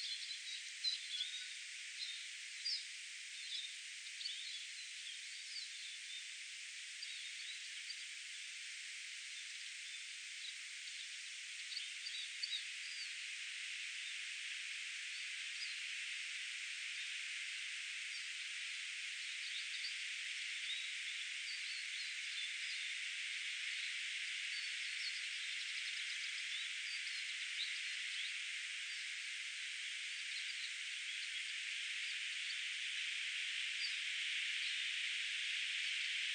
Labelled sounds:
Eurasian Siskin (Spinus spinus)
- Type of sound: call